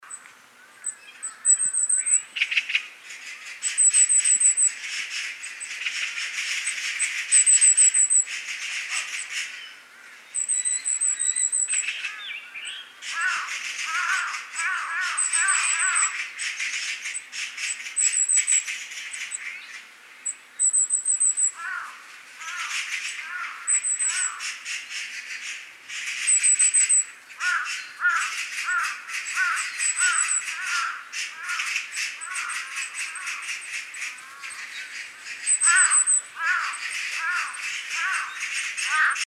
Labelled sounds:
Goldcrest (Regulus regulus)
- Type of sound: call
- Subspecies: japonensis
- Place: Beijing, Beijing Shi, China
- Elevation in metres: 40
- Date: 2020-02-01 15:00